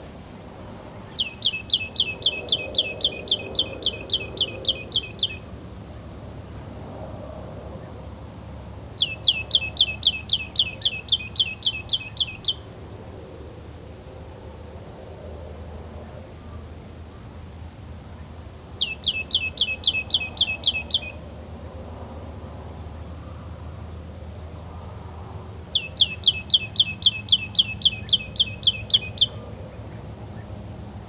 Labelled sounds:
Great Tit (Parus major)
- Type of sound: song